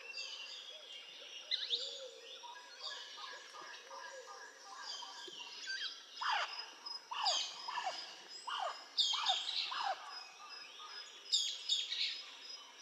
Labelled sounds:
Social Flycatcher (Myiozetetes similis)